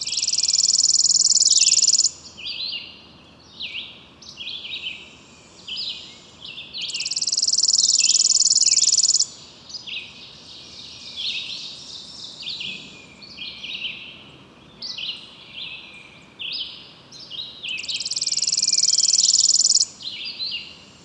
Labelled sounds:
Worm-eating Warbler (Helmitheros vermivorum)
- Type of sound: song